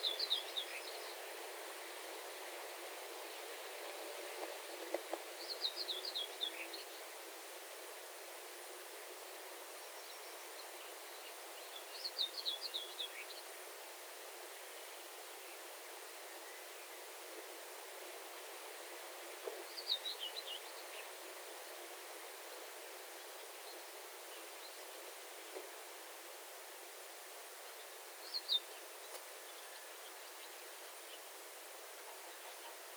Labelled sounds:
Common Whitethroat (Curruca communis)